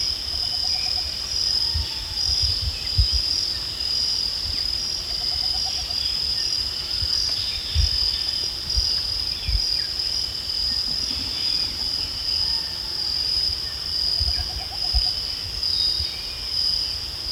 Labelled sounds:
Tropical Screech Owl (Megascops choliba)
- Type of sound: song